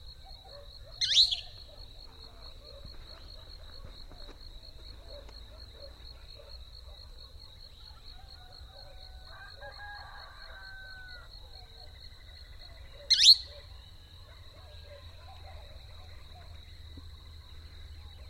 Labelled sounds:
Thick-billed Kingbird (Tyrannus crassirostris)
- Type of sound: song
- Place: Maninalcingo. entre Ahuehuetltlan y Piaxtla, Puebla, Mexico
- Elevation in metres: 1500
- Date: 2016-07-16 09:00